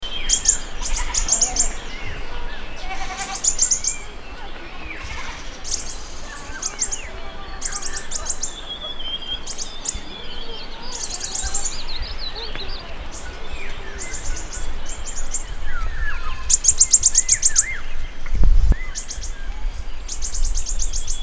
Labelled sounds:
Mrs. Gould's Sunbird (Aethopyga gouldiae)
- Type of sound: call
- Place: Eaglenest Wildlife Sanctuary, Arunachal Pradesh, India
- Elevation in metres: 2100
- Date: 2012-04-22 10:40